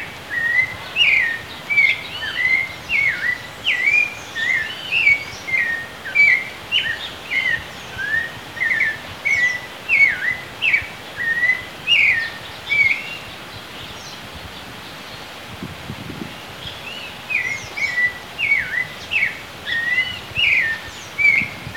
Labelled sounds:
Clay-colored Thrush (Turdus grayi)
- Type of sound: song